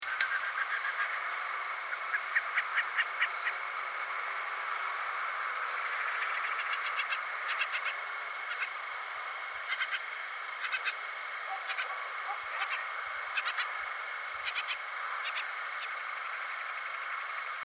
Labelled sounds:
Noble Snipe (Gallinago nobilis)
- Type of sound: call
- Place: Rogitama, Cundinamarca, Colombia
- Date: 2010-01-08 18:40